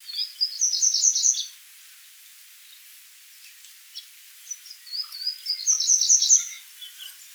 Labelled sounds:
Grey-breasted Prinia (Prinia hodgsonii)
- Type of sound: song
- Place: Nong Sarai, Pak Chong District, Nakhon Ratchasima, Thailand
- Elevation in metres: 440
- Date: 2024-01-02 11:13